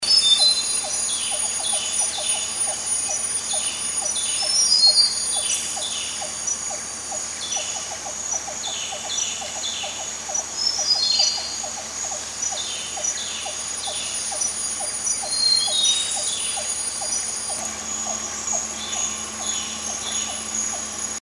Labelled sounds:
Red-throated Barbet (Psilopogon mystacophanos)
- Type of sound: song
- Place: Malaysia Borneo Rainforest Lodge, Danum Valley, Sabah, Borneo, Malaysia
- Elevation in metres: 300
- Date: 2009-08-11